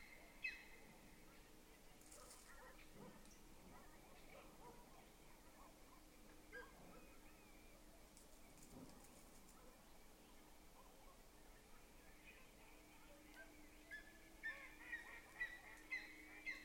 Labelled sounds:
Greater Spotted Eagle (Clanga clanga)
- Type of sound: call